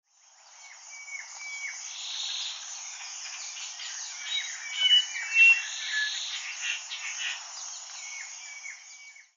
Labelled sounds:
Brown-throated Wattle-eye (Platysteira cyanea)
- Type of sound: song
- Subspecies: nyansae
- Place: Gwassi Hills (western foothills), Nyanza, Kenya
- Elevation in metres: 1150
- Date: 2015-10-31 09:00